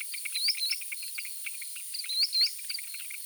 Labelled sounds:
Solitary Sandpiper (Tringa solitaria)
- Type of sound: flight call, frogs, my bowl
- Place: Privanzas Los Mochis Ahome, Sinaloa, Mexico
- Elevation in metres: 10
- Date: 2019-08-10 08:30